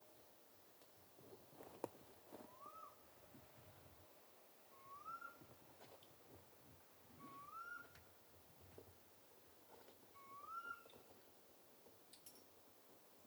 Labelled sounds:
Pacific Koel (Eudynamys orientalis)
- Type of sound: dawn song
- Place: Windermere St (near Redan), Ballarat City, Victoria, Australia
- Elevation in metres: 440
- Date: 2021-01-10 07:20
- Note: Woken by the call of Eastern / Pacific Koel in my suburban garden and madly scrabbled to grab by H5 and record it. The species is expanding south / east within Australia but at that point I was unaware that there appear to be no records (Birdata / ebird at least) in Ballarat, although there are certainly records in nearby towns